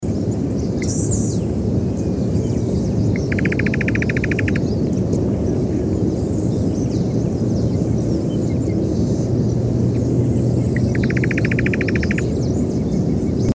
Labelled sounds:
Elegant Crescentchest (Melanopareia elegans)
- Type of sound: alarm call
- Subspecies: elegans
- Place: Guayas: 3 km E Pacoa Beach, Ecuador
- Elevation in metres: 10
- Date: 1998-01-03 07:55